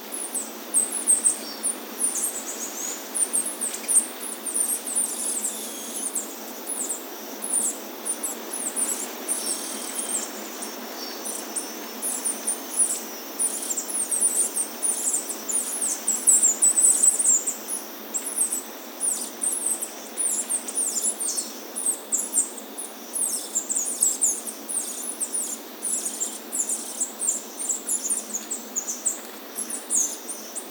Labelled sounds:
Brassy-breasted Tanager (Tangara desmaresti)